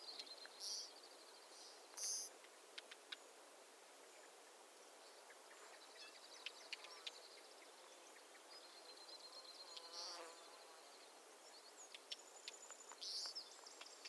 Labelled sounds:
Northern Wheatear (Oenanthe oenanthe)
- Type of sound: begging call
- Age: juvenile
- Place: Plateau de Cuscionu, France
- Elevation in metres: 1500
- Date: 2023-07-01 18:00
- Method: in the hand
- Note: chick